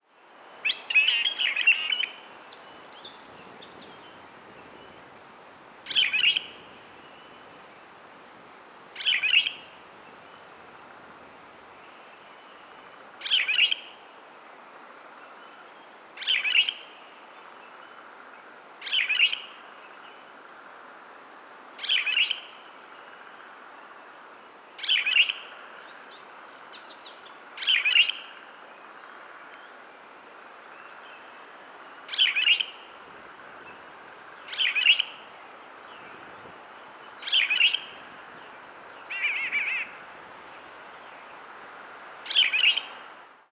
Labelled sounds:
Reunion Bulbul (Hypsipetes borbonicus)
- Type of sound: call, song
- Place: Bébour, Saint-Benoît, France
- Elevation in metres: 1300
- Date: 2017-10-09 13:45